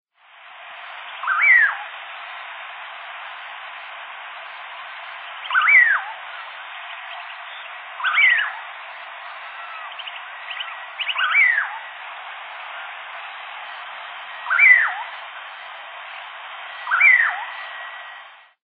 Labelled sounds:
Pauraque (Nyctidromus albicollis)
- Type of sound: song
- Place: Buena Vista, Santa Cruz, Bolivia
- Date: 1998-10-09